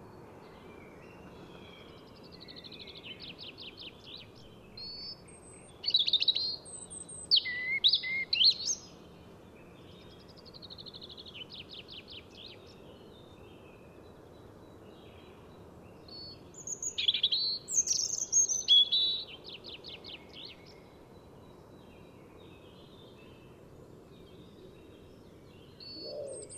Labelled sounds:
European Robin (Erithacus rubecula)
- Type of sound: song